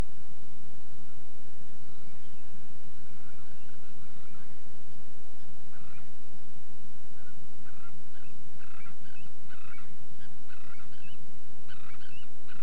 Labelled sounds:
Sandwich Tern (Thalasseus sandvicensis)
- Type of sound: call, flight call, hoarse calls
- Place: Tacumshane, Wexford, County Wexford, Ireland
- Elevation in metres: 0
- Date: 2022-04-28 07:30